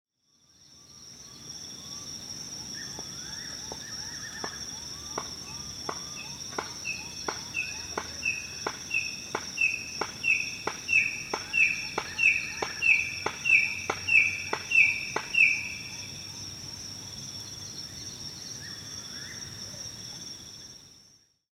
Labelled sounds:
Red-crested Korhaan (Lophotis ruficrista)
- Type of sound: song
- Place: Manyeleti Game Reserve, South Africa
- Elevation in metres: 360
- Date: 2023-08-31 22:00